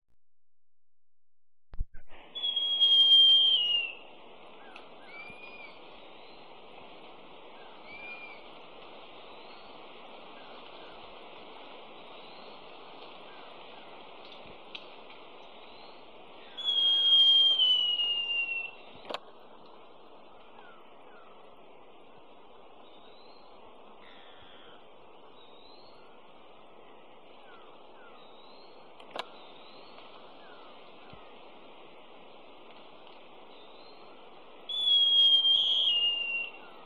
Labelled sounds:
Great Jacamar (Jacamerops aureus)
- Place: Panama Pipeline road - begin, Panama
- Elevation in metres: 20
- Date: 2010-04-10 10:00